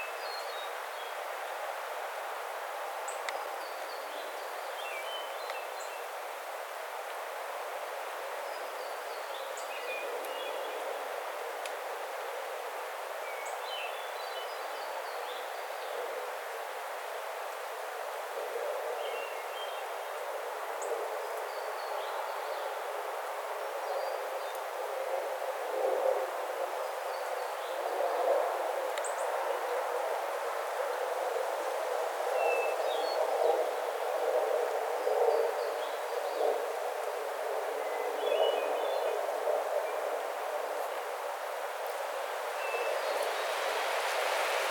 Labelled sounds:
Hermit Thrush (Catharus guttatus)
- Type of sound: song